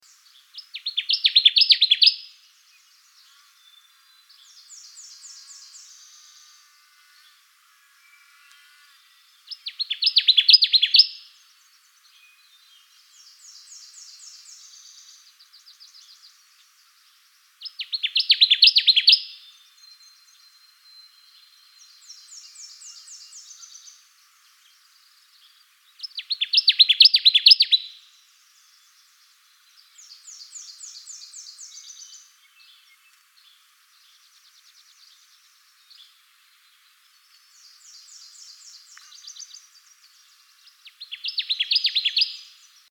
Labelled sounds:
Connecticut Warbler (Oporornis agilis)
- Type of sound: song
- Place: Sax-Zim Bog, St. Louis Co., Minnesota, United States
- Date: 2007-06-13 06:20
- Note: singing from about 2 meters up in a tamarack tree